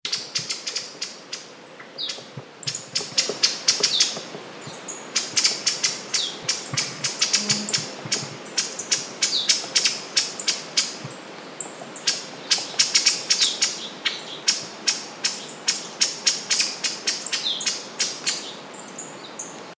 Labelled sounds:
Siberian Thrush (Geokichla sibirica)
- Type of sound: call
- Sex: female
- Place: Maoershan (nr Forest Research Station), Heilongjiang Province, China
- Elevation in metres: 360
- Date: 2012-07-13 10:20
- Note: This was a female sitting on a large branch in the lower part of a tree in a more mixed, more natural-looking part of what is primarily a pine plantation. Probably alarm calls rather than just "calls"